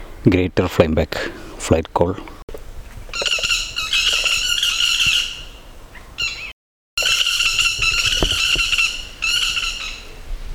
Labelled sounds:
Greater Flameback (Chrysocolaptes guttacristatus)
- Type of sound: call, flight call
- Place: Porora, India
- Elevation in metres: 50
- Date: 2023-05-06 12:06